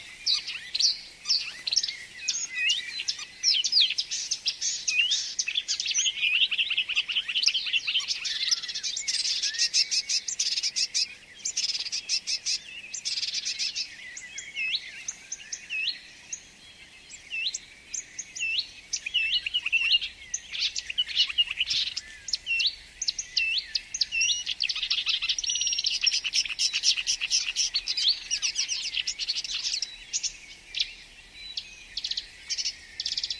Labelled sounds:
Marsh Warbler (Acrocephalus palustris)
- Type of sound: mimicry/imitation, song
- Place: Alstasjön, Uppland, Sweden
- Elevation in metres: 10
- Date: 2016-07-06 07:00